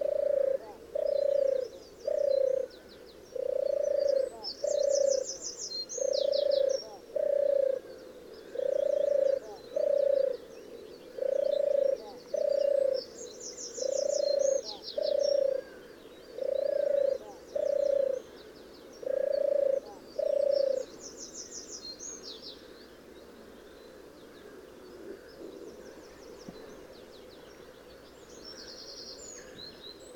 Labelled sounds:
European Turtle Dove (Streptopelia turtur)
- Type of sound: song